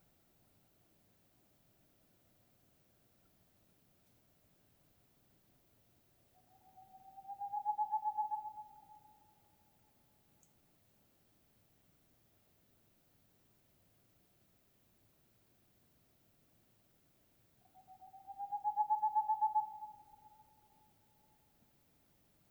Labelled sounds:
Boreal Owl (Aegolius funereus)
- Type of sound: song